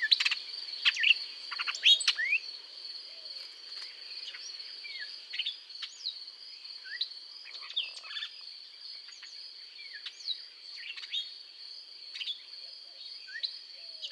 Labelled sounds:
Hooded Oriole (Icterus cucullatus)